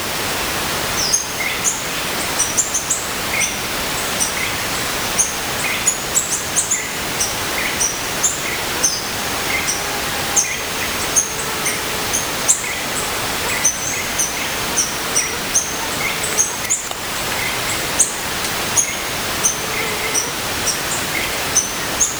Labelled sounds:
Seven-colored Tanager (Tangara fastuosa)
- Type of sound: call